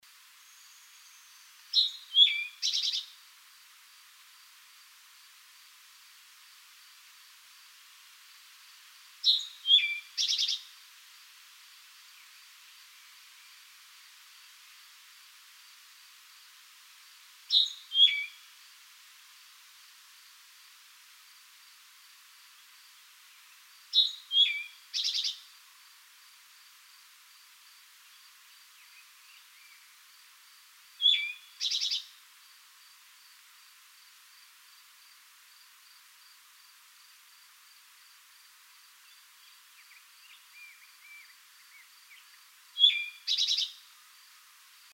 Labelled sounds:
Eastern Towhee (Pipilo erythrophthalmus)
- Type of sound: song
- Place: Bald Mountain Park, South RA, Oakland County, MI, United States
- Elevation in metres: 280
- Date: 2016-06-12 20:30